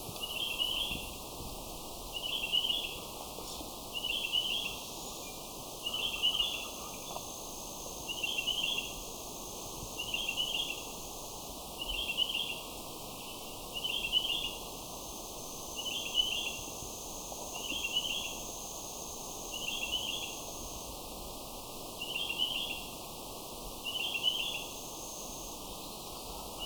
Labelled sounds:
Dapple-throat (Arcanator orostruthus)
- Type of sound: song
- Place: Suni camp, Chita Forest, southern Udzungwa Scarp, Tanzania
- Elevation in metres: 1502
- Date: 2019-07-08 18:28